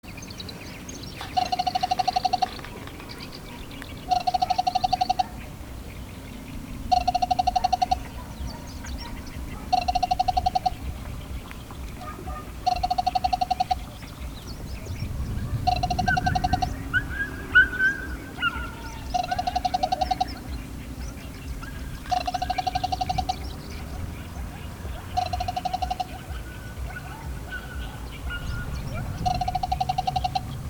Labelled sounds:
Band-bellied Crake (Zapornia paykullii)
- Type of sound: song
- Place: Khasan, Khasanskiy rayon, Primorskiy kray, Russian Federation
- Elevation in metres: 10
- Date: 2016-06-24 22:00